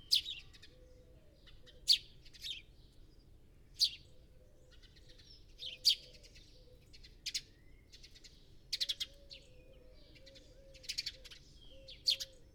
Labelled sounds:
Eurasian Tree Sparrow (Passer montanus)
- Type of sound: call